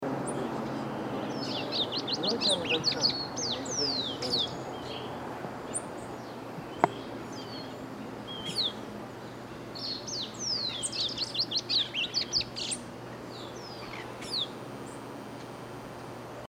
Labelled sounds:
Variable Seedeater (Sporophila corvina)
- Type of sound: song
- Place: Wilson Botanical Garden, Las Cruces, Puntaneras, Costa Rica
- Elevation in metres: 1200
- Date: 2019-07-26 07:00